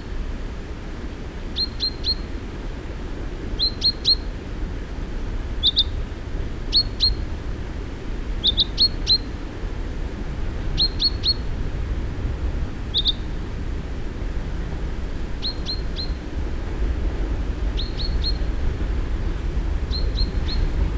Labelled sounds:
Common Chaffinch (Fringilla coelebs)
- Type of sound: song